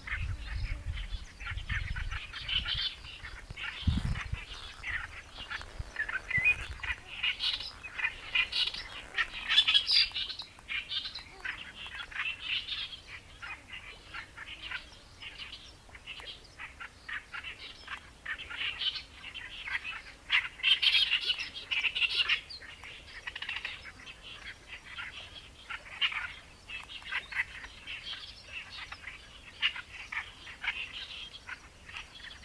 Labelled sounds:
Clamorous Reed Warbler (Acrocephalus stentoreus)
- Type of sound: song